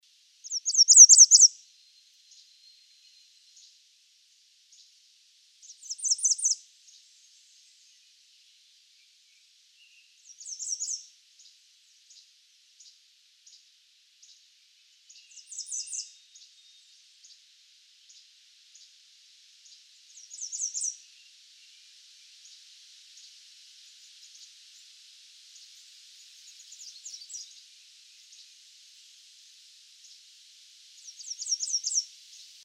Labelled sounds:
American Redstart (Setophaga ruticilla)
- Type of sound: song
- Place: Tupper Road 201, Peace River, British Columbia, Canada
- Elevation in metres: 900
- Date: 2014-06-14 07:56
- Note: Young male (one-year-old) individual No 1 recorded today